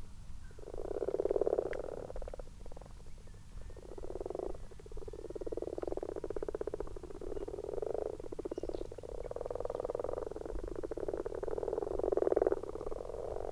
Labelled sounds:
Common Frog (Rana temporaria)
- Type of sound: advertisement call